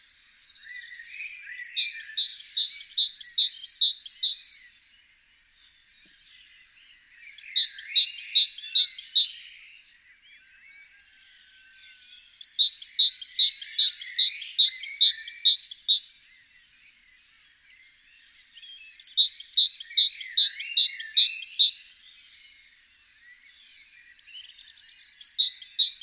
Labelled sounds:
Great Tit (Parus major)
- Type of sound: song
- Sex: male
- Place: Coutières, Deux-Sèvres, Nouvelle-Aquitaine, France
- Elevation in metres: 190
- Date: 2018-04-09 07:30